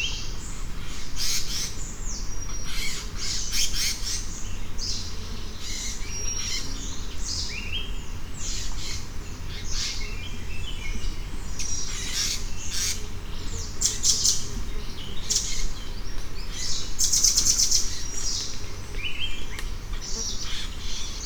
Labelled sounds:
Velvet-fronted Nuthatch (Sitta frontalis)
- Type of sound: call